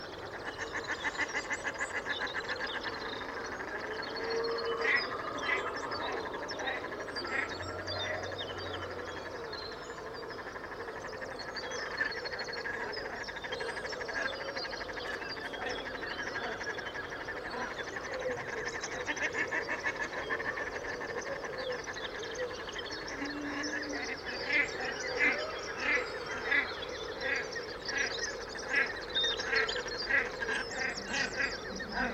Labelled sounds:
Common Shelduck (Tadorna tadorna)
- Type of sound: song
- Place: Moses Road, Cork, County Cork, Ireland
- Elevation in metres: 0
- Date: 2022-03-27 06:30
- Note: 2 pairs courting